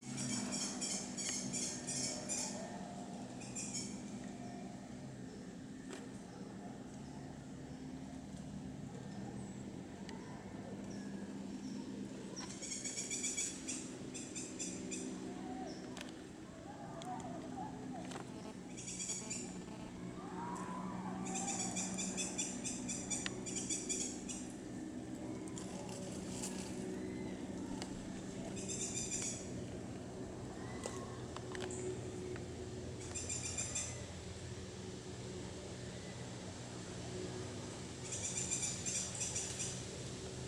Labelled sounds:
Red-crowned Ant Tanager (Habia rubica)
- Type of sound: alarm call
- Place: Las Lajas, Izalco, Sonsonate. Área Natural Protegida Las Lajas, El Salvador
- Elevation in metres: 1000
- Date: 2015-04-04 17:00
- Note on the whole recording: Birds responded to the sound of Glaucidium brasilianum